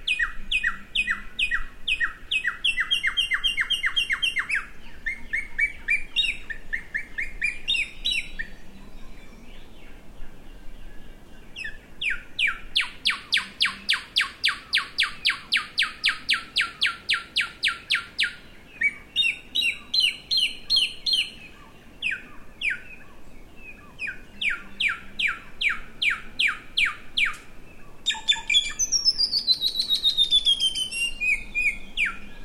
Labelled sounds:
Bare-throated Whistler (Pachycephala nudigula)
- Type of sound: song